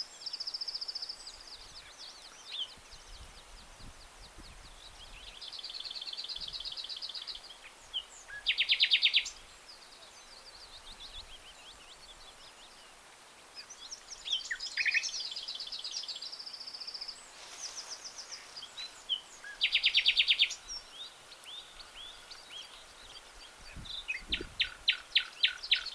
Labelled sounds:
Common Nightingale (Luscinia megarhynchos)
- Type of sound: song